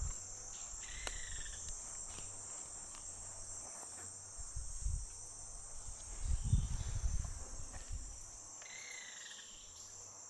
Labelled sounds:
White-eyed Tody-Tyrant (Hemitriccus zosterops)
- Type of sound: song
- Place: Close to Ramal do Pau Rosa, Manaus, Amazonas, Brazil
- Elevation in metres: 100
- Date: 2020-12-23 08:00